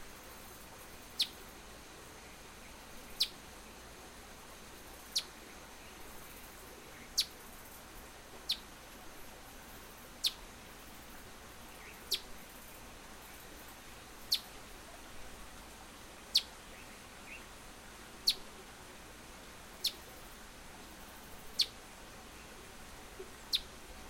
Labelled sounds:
Ruby-crowned Tanager (Tachyphonus coronatus)
- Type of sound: call